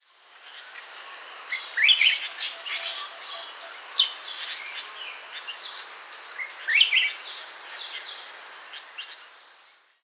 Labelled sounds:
Black-crested Bulbul (Rubigula flaviventris)
- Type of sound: song
- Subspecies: xanthops
- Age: adult
- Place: Satthwadaw, Yangon Region, Myanmar
- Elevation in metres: 30
- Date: 2019-01-27 07:00